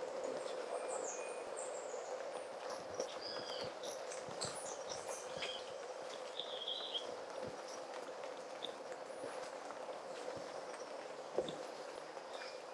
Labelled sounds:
Scaled Antpitta (Grallaria guatimalensis)
- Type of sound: song